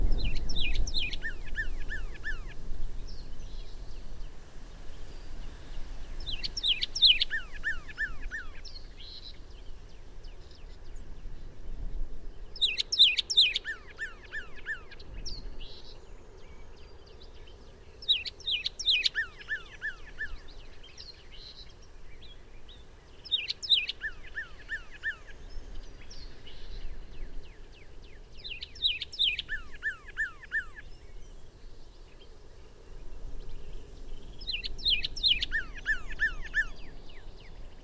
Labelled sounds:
Pyrrhuloxia (Cardinalis sinuatus)
- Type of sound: song
- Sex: male
- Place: General Bravo, Nuevo León, Mexico
- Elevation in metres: 260
- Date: 2017-05-15 11:30